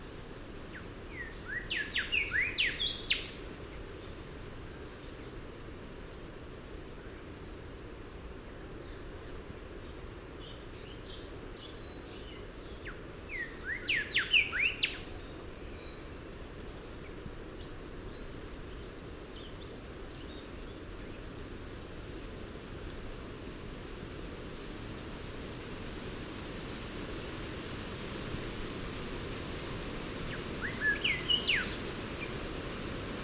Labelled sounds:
Yellow-throated Whistler (Pachycephala macrorhyncha)
- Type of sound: song
- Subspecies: fuscoflava
- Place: Tanimbar, nr Kormomolin, Yamdena Island, Maluku, Indonesia
- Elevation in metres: 90
- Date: 2017-08-11 08:00